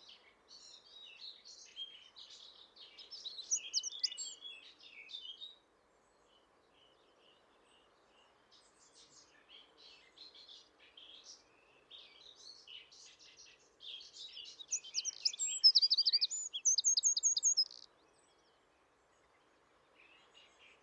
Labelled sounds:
Song Thrush (Turdus philomelos)